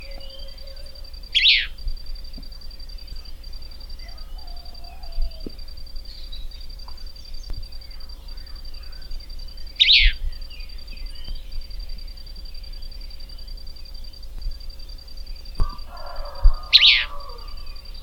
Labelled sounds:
Lesser Elaenia (Elaenia chiriquensis)
- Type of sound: dawn song
- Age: adult
- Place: La Chonta, Zamora-Chinchipe, Ecuador
- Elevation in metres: 1100
- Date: 2021-07-18 6:00
- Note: "Simple/slow" dawn song of Lesser Elaenia. For the fast dawn song types, see recordings of Niels Krabbe